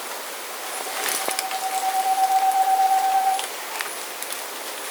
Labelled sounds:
Moustached Antpitta (Grallaria alleni)
- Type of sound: song
- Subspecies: andaquiensis
- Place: Paz de las Aves, Pichincha, Ecuador
- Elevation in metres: 1800
- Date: 2012-03-18 9:20
- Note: song after a whistled imitation of this song